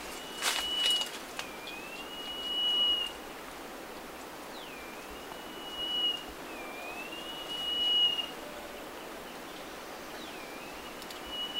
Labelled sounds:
Crossley's Vanga (Mystacornis crossleyi)
- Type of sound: song